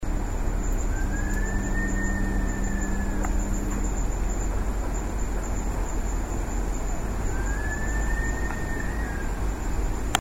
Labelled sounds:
Green-backed Kingfisher (Actenoides monachus)
- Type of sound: call
- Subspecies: monachus
- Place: Sulawesi: Tangkoko lowlands, Indonesia
- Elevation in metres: 5
- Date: 2011-08-26 18:00